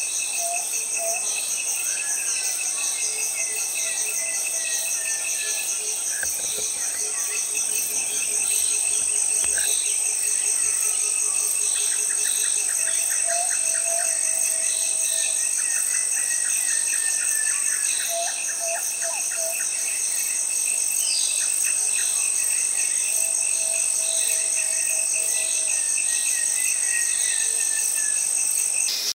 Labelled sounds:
Yellow-spotted Barbet (Buccanodon duchaillui)
- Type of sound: song